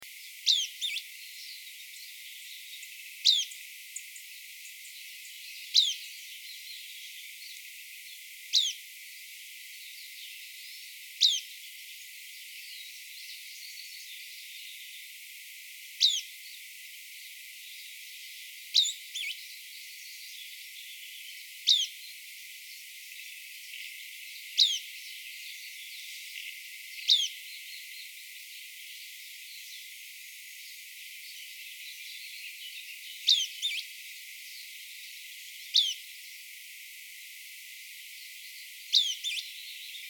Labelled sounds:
Hammond's Flycatcher (Empidonax hammondii)
- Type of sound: call
- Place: Larimer County, Colorado, United States
- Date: 2007-07-01 09:00
- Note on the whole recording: what BNA calls the 'k-leer whezee' call